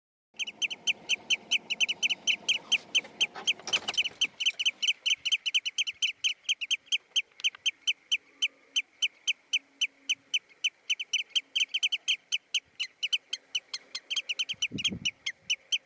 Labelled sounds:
Common Redshank (Tringa totanus)
- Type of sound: alarm call
- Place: Flói Nature Reserve, Árborg municipality, Iceland
- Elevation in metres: 0
- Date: 2022-06-02 09:00